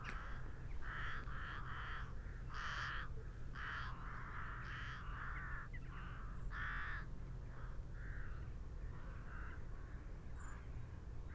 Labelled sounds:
Rook (Corvus frugilegus)
- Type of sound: call, flight call
- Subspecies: frugilegus
- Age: adult
- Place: Ryedale District (near Helperthorpe), North Yorkshire, England, United Kingdom
- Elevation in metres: 80
- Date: 2024-01-08 07:51
- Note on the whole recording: Rook call ... not edited ... background noise